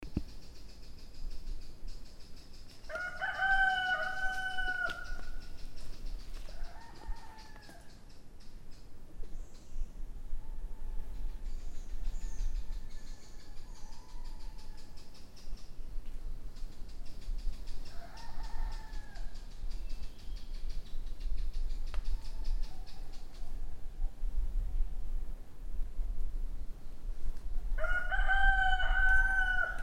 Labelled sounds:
Iphis Monarch (Pomarea iphis)
- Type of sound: call
- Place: Meiaute, Hane, Ua Huka, Marquesas Is., French Polynesia, France
- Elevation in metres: 260
- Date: 2018-09-22 08:30